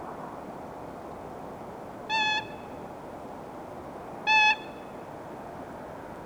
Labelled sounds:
Eurasian Coot (Fulica atra)
- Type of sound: nocturnal flight call
- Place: Arrondissement de Meaux (near Mouroux), Seine-et-Marne, Île-de-France, France
- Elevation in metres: 110
- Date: 2024-03-04 04:59